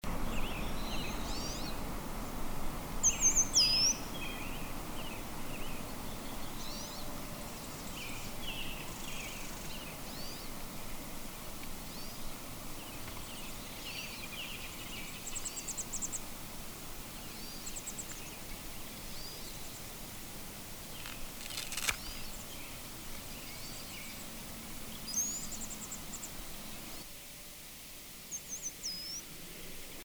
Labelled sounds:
Brown-headed Cowbird (Molothrus ater)
- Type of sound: song, flight whistles given while perched
- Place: Blenkinsop Lake, Victoria, Vancouver Island, BC, Canada
- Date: 2013-04-23 07:43